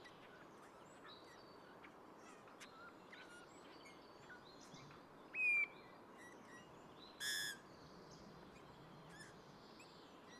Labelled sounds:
Eurasian Bullfinch (Pyrrhula pyrrhula)
- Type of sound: song